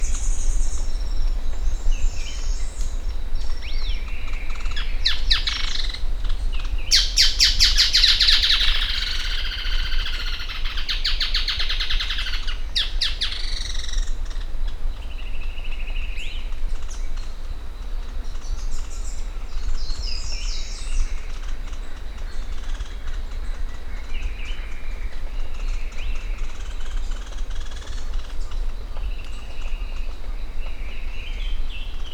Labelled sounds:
Striated Softtail (Thripophaga macroura)
- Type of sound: song
- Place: Macarani, Bahia, Brazil
- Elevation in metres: 320
- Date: 2016-09-21 11:00